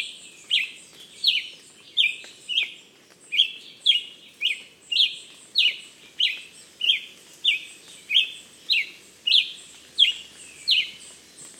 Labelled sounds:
Black-whiskered Vireo (Vireo altiloquus)
- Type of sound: song
- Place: Edmond Forest Reserve, St Lucia
- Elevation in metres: 420
- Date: 2005-07-09 15:00
- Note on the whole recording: song with very regular phrases